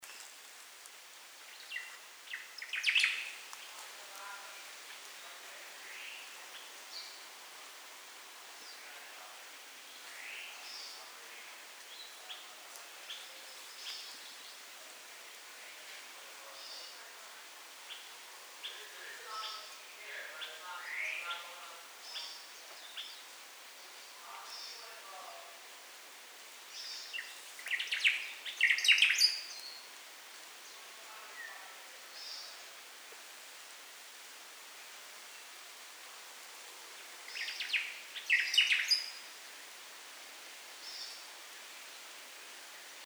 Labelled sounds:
Omao (Myadestes obscurus)
- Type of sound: call, song
- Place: Pu'u O'o trail, E slope Mauna Kea, Hawai'i (Big Is), HA, United States
- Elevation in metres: 1800
- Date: 2016-04-08 11:30
- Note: Natural song and calls from an unseen bird perched in midstory of native forest